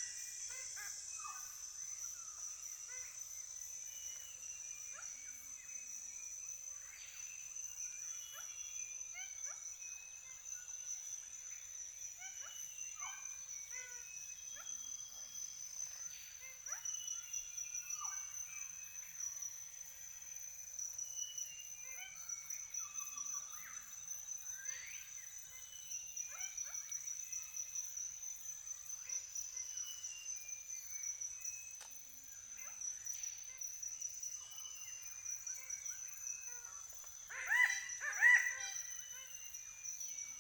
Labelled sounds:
Red Bird-of-paradise (Paradisaea rubra)
- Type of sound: song